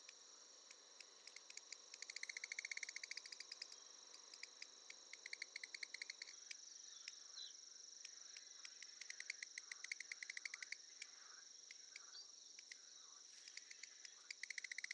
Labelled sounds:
Savi's Warbler (Locustella luscinioides)
- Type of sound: alarm call, call, flight call
- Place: Gif-sur-Yvette, Essonne, Île-de-France, France
- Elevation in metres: 70
- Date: 2020-05-30 04:00